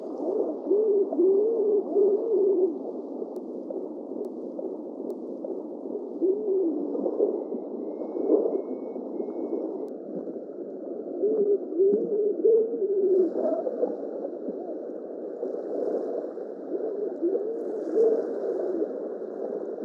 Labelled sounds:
King Eider (Somateria spectabilis)
- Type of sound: song
- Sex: male
- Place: Longyearbyen, Svalbard, Norway
- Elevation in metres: 20
- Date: 2017-05-29 08:00
- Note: Zoom H5 Telinga Stereo in parabola